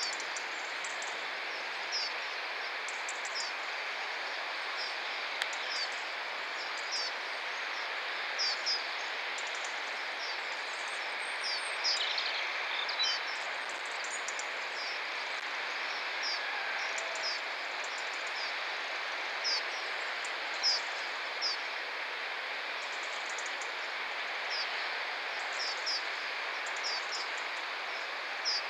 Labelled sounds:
Dunnock (Prunella modularis)
- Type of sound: call